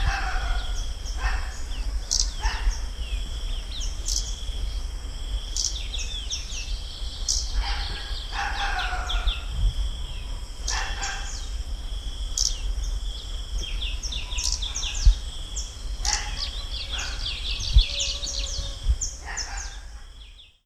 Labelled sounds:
Kamchatka Leaf Warbler (Phylloscopus examinandus)